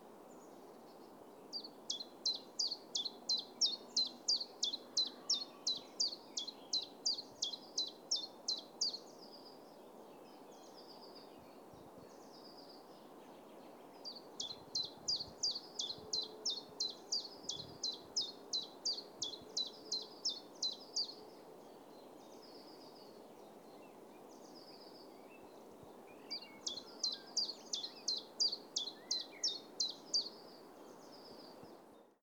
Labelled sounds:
Common Chiffchaff (Phylloscopus collybita)
- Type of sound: song